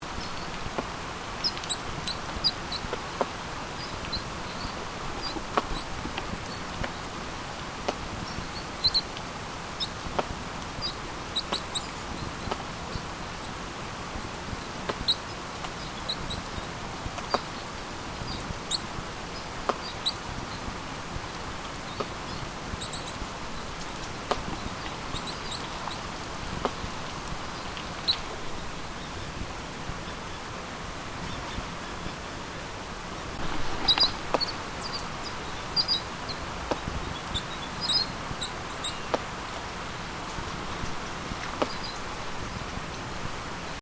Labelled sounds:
New Guinea Thornbill (Acanthiza murina)
- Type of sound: call
- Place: Grasberg, Freeport, Snow Mts, Papua, Indonesia
- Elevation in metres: 3800
- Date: 2000-08-02 16:50